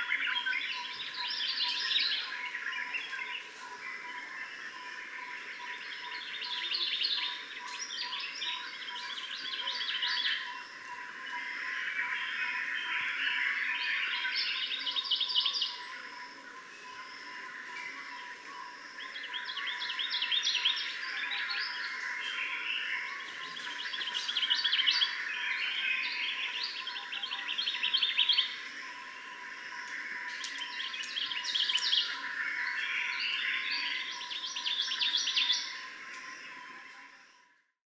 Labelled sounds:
Laura's Woodland Warbler (Phylloscopus laurae)